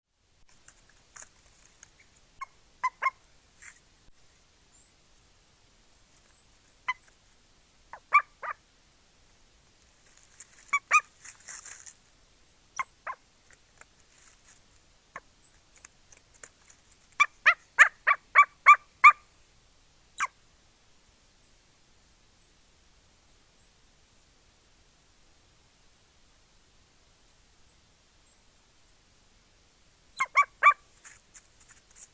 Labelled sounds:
Golden Eagle (Aquila chrysaetos)
- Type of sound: call
- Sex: male
- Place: Soomaa National Park, Pärnu County, Estonia
- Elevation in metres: 20
- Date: 2018-02-06 13:15
- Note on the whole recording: Male visits nest in the snow and rearranges nesting material. Recorded from webcam Golden eagle (Klinšu ērglis), Soomaa National Park, Estonia